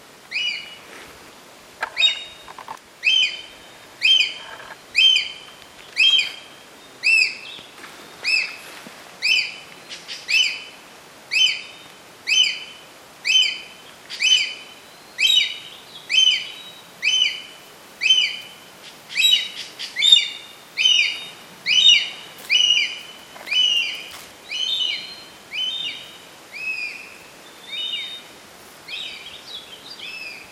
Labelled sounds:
Ornate Hawk-Eagle (Spizaetus ornatus)
- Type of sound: call
- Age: juvenile
- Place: Santa Rita do Novo Destino, Goiás, Chácara Jayrson, Brazil
- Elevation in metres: 500
- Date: 2022-06-04 8:54